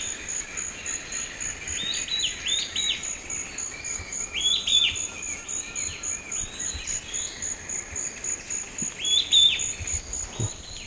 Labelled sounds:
Dot-backed Antbird (Hylophylax punctulatus)
- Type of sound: song
- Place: Noel Kempff Mercado National Park, El Ecanto, Bolivia
- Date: 2002-11-28 07:18
- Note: Perch height 2 m. Distance to mike: 10 m. Response to playback. Bird approached on playback. long series in response to playback. Habitat: Evergreen lowland forest, Terra firme forest. Ref: NKM12A668